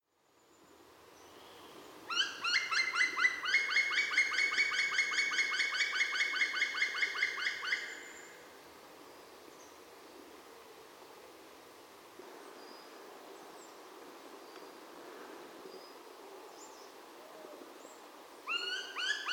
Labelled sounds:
Black Woodpecker (Dryocopus martius)
- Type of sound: drumming, song
- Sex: male
- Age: adult
- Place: Arrondissement d'Aubusson (near Gentioux-Pigerolles), Creuse, Nouvelle-Aquitaine, France
- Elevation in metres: 800
- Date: 2023-03-21 18:15